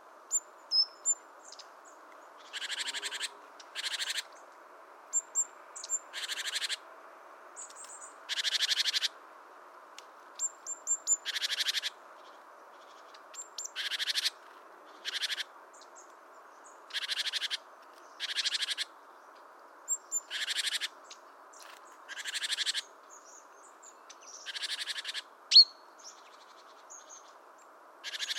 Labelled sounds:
Great Tit (Parus major)
- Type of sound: call